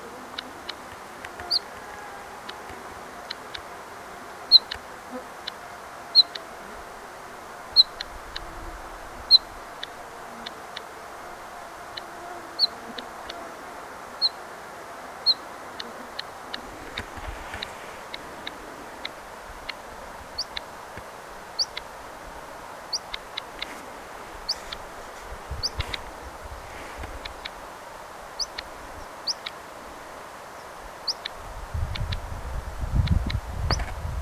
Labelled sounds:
Bluethroat (Luscinia svecica)
- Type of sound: alarm call